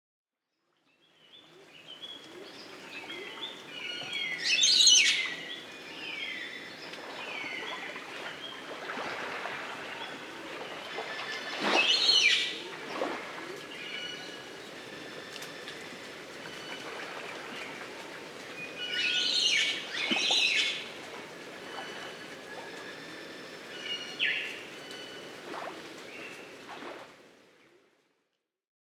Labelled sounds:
White-bellied Cuckooshrike (Coracina papuensis)
- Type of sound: call
- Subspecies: papuensis
- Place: near Marandan Weser, Batanta, Indonesia
- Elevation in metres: 30
- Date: 2019-08-23 09:00